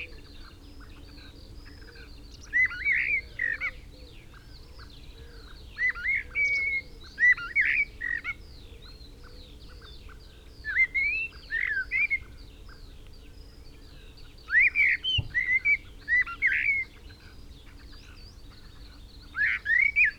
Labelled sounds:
Common Blackbird (Turdus merula)
- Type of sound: song